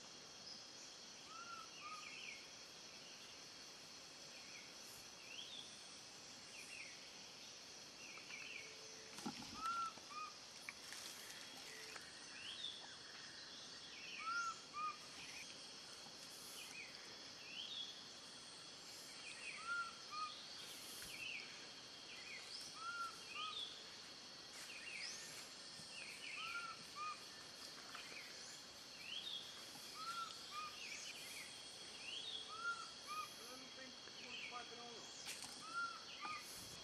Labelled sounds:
Large-headed Flatbill (Ramphotrigon megacephalum)
- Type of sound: song
- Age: adult
- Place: Tapete verde - Parauapebas, Pará, Brazil
- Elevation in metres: 170
- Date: 2023-09-08 8:01
- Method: in the hand